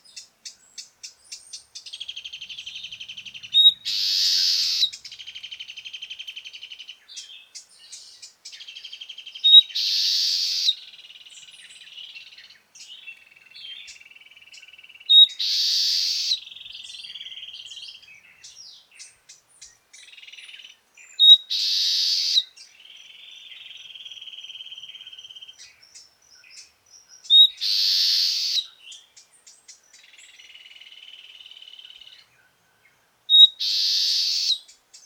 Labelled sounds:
Ochre-rumped Antbird (Drymophila ochropyga)
- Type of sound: song
- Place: Juquitiba, Juquitiba, São Paulo, Brazil
- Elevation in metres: 700
- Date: 2019-10-11 14:00